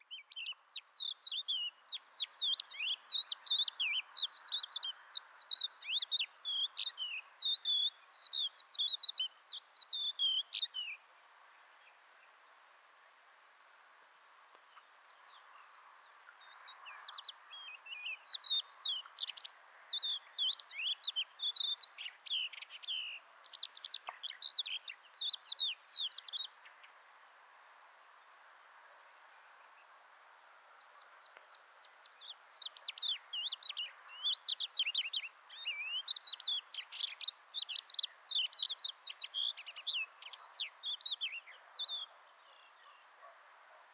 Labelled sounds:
Crested Lark (Galerida cristata)
- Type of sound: song
- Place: Gmina Jerzmanowa (near Glogow), Głogów County, Lower Silesian Voivodeship, Poland
- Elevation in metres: 140
- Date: 2021-06-05 19:00
- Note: sang in high flight, sandpit